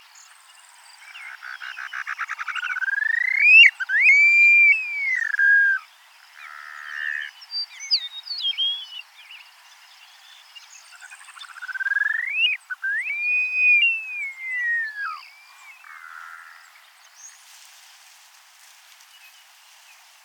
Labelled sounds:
Upland Sandpiper (Bartramia longicauda)
- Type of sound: Long Mellow Whistle
- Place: Buena Vista Grasslands, Portage County, WI, United States
- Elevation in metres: 323
- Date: 2010-06-06 08:00